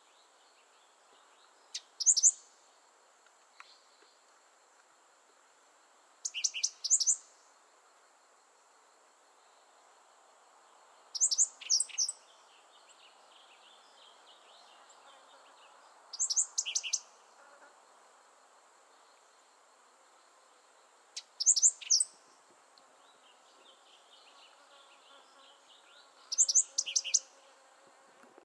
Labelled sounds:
Five-striped Sparrow (Amphispizopsis quinquestriata)
- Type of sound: song